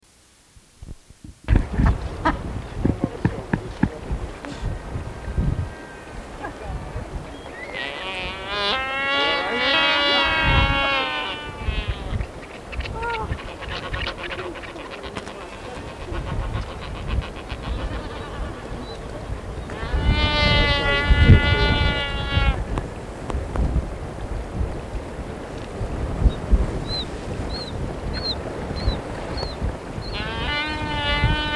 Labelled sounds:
Black-browed Albatross (Thalassarche melanophris)
- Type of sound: call
- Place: West Point, Falkland Islands, United Kingdom
- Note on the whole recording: Previously published on AVoCet as AV7562. Certainty: 100%. ID determined by: seen. GPS: GeoHack. digitized from cassette